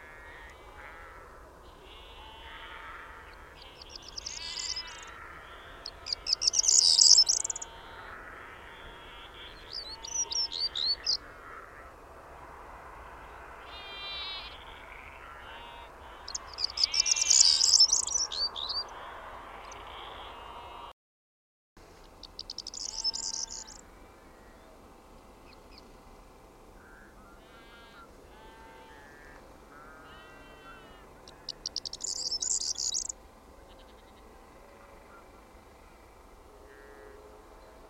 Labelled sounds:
Corn Bunting (Emberiza calandra)
- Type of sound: song